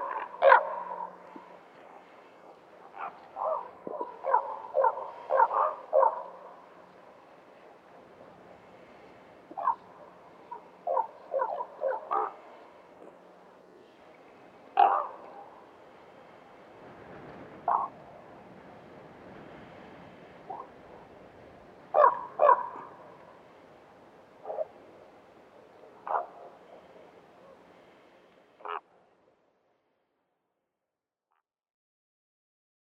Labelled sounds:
Northern Raven (Corvus corax)